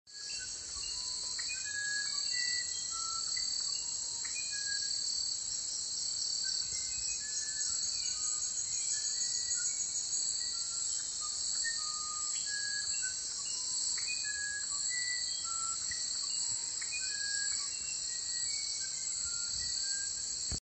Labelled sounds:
Musician Wren (Cyphorhinus arada)
- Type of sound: song
- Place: Tefé, Amazonas, Brazil
- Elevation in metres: 70
- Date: 2017-09-06 07:30